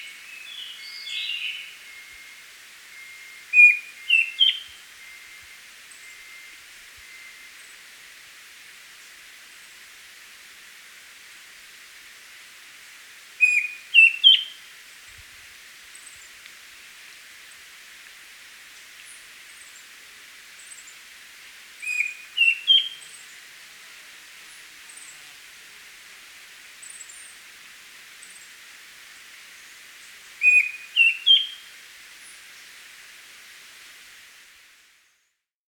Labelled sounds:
Brown-banded Antpitta (Grallaria milleri)
- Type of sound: song